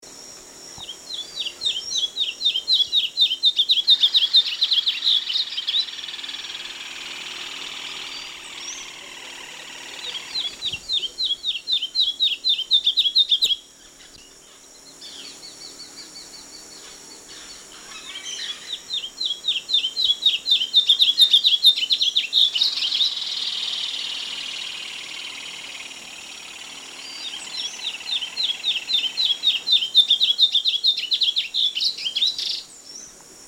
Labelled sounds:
Olive-crowned Yellowthroat (Geothlypis semiflava)
- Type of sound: song
- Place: Refigio Bartola, Rio San Juan, Nicaragua
- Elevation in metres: 90
- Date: 2014-08-01 08:00